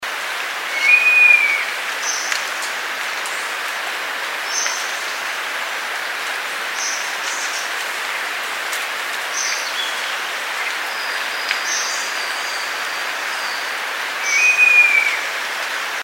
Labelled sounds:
Scaled Fruiteater (Ampelioides tschudii)
- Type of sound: song
- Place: Parque Nacional Podocarpus, sector Rio Bombuscaro, Zamora-Chinchipe, Ecuador
- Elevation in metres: 1100
- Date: 2003-01-29 10:00